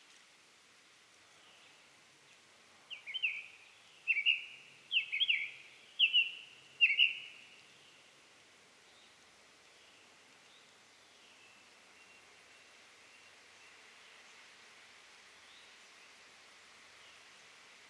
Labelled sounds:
Summer Tanager (Piranga rubra)
- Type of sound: song